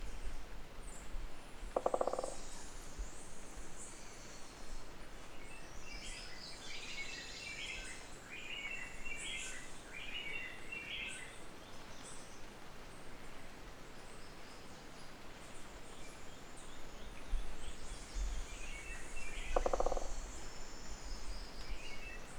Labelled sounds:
Guayaquil Woodpecker (Campephilus gayaquilensis)
- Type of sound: drumming
- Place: Mindo, Pichincha, Ecuador
- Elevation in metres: 1200
- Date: 2011-04-23 07:05